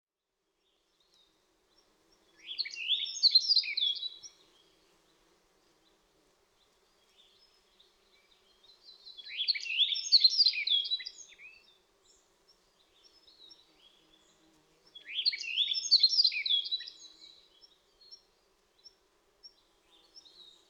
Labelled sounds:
Rustic Bunting (Emberiza rustica)
- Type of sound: song
- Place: Isklinten, Sävar, Västerbotten, Sweden
- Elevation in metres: 280
- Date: 2023-06-28 08:10
- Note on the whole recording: SNR: 62 dB(ISO/ITU) Recorded: Area and habitat: Old-growth northern coniferous forest/taiga (Isklinten Nature Reserve). A bog surrounded by Scots pine, Norway spruces, birches, willow and rowan trees (some stunted). Bird observations: A Rustic Bunting moves between trees around the bog. When it stops it sings for a minute or two. Recorded while perched. A couple of hundred meters to the SW a second rustic bunting is heard singing, mainly between the song stanzas of the bird closest to the recordist. Weather conditions: Partly cloudy. Temperature: 19°C/66.2 °F. No wind. Note: The individual in this recording is the same as in XC812763 but they are recorded from different trees (song positions). Sound classification and description: Cramp, S. and Perrins, C. M. (ed.) (1994) The Birds of the Western Palearctic, Volume 9: Buntings to New World Buntings. Oxford University Press, Oxford. Other discernible species: